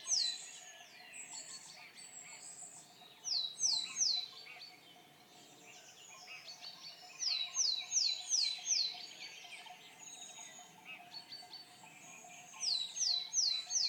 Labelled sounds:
Willow Tit (Poecile montanus)
- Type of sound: song